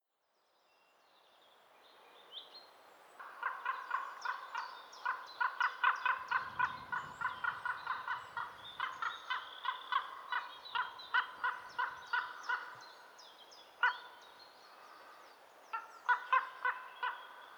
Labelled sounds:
Northern Raven (Corvus corax)
- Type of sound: alarm call
- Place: Emst, Epe, Gelderland, Netherlands
- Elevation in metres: 30
- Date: 2017-03-29 11:25